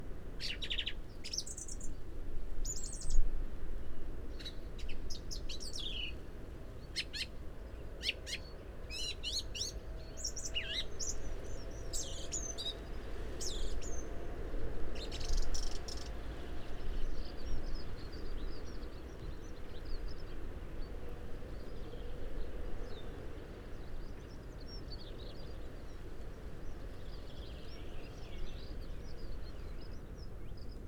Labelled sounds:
Song Thrush (Turdus philomelos)
- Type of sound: song
- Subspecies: clarkei
- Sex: male
- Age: adult
- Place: Ryedale District (near Helperthorpe), North Yorkshire, England, United Kingdom
- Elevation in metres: 90
- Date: 2021-02-24 07:32